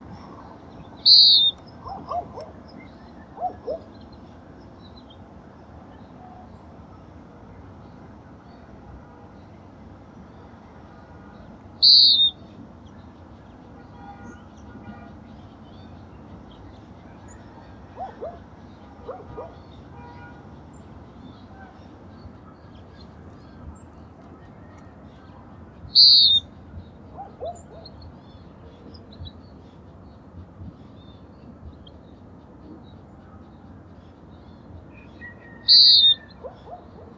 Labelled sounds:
Western Wood Pewee (Contopus sordidulus)
- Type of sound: call
- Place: Parque Estatal Cerro Punhuato, Mexico
- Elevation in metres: 2200
- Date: 2012-04-17 11:00